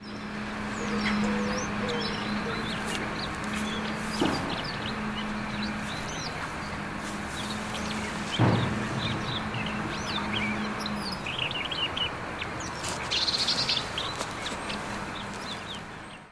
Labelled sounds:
Siberian Rubythroat (Calliope calliope)
- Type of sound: song, subsong
- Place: Hoogwoud, Albrecht van Beierenstraat (near Hoogwoud), Opmeer, Noord-Holland, Netherlands
- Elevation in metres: 0
- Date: 2016-03-23 10:00
- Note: Sub song while fouraging and walking through the scrub in the alley. I never heard the bird sining out loud. I had to louden the sound a decent bit to be able to her the song well enough. There is surrounding noice unofrtunately